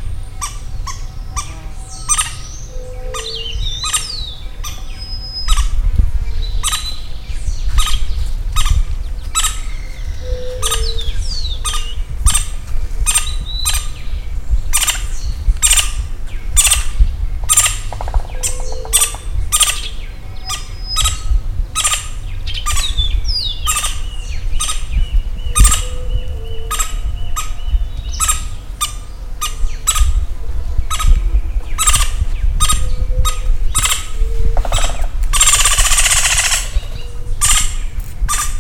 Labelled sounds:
Crimson-crested Woodpecker (Campephilus melanoleucos)
- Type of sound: song